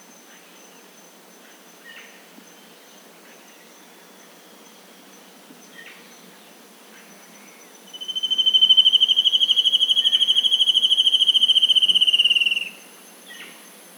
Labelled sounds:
Spot-backed Antshrike (Hypoedaleus guttatus)
- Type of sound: song